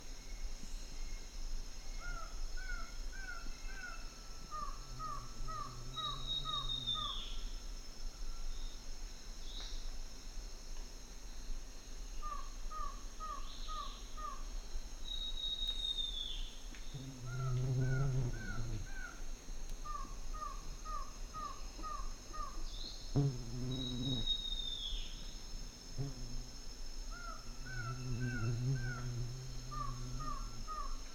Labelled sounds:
White-shouldered Antshrike (Thamnophilus aethiops)
- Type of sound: call, song
- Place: Santos Mercado (near Mil Kilos), Federico Roman, Departamento de Pando, Bolivia
- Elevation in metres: 150
- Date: 2021-10-01 06:52